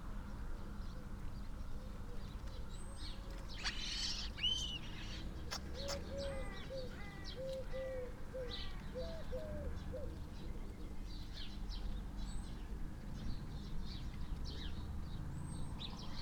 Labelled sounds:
Common Starling (Sturnus vulgaris)